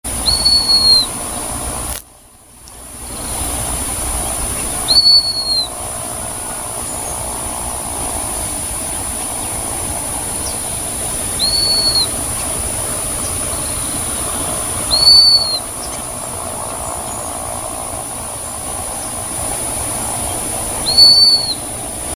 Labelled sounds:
Patagonian Tyrant (Colorhamphus parvirostris)
- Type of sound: call
- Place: Mahuida, La Reina, Chile
- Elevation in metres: 800
- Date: 2007-06-20 11:17
- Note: Chilean Name: Viudita